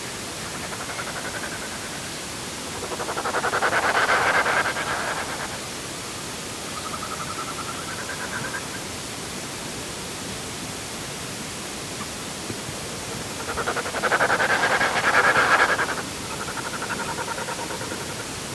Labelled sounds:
Puna Snipe (Gallinago andina)